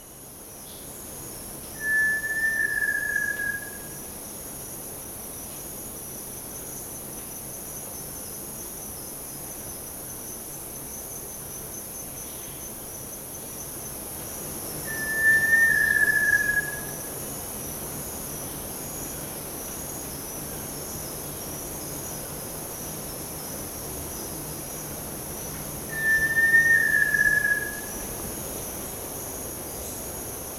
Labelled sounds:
Little Tinamou (Crypturellus soui)
- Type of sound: song
- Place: Territorio Kofán, Ipiales, Nariño, Colombia
- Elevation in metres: 800